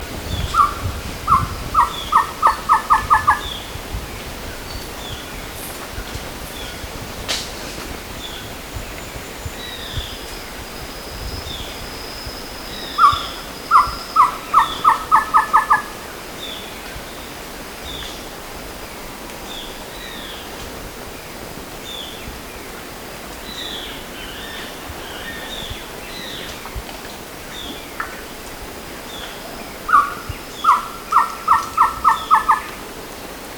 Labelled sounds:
Blackish-grey Antshrike (Thamnophilus nigrocinereus)
- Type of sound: song
- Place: Manaus, State of Amazonas, Brazil
- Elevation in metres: 10
- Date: 2015-05-16 07:30
- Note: Calling from dense vegetation on river island